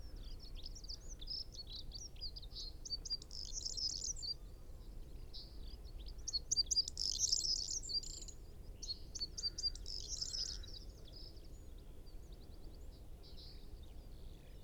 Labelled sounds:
Corn Bunting (Emberiza calandra)
- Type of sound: song
- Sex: male
- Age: adult
- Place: Ryedale District (near East Lutton), North Yorkshire, England, United Kingdom
- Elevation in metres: 90
- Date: 2021-04-17 07:30